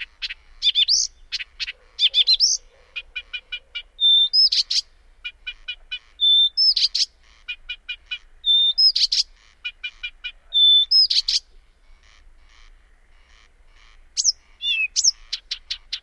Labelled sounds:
Blyth's Reed Warbler (Acrocephalus dumetorum)
- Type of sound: song